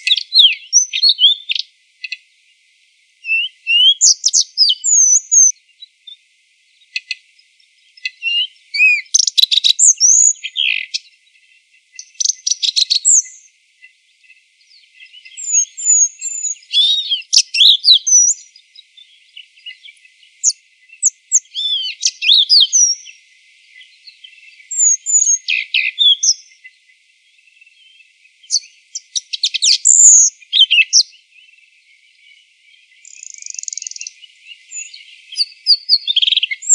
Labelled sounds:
Sabota Lark (Calendulauda sabota)
- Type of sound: song